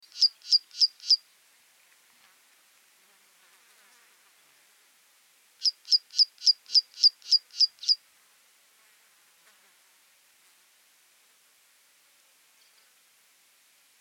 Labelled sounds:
Drakensberg Prinia (Prinia hypoxantha)
- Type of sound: song
- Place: Wakkerstroom "Lark Loop", Pixley Ka Seme Local Municipality, Eastvaal District Council, Mpumalanga, South Africa
- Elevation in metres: 1900
- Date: 2019-11-04 11:54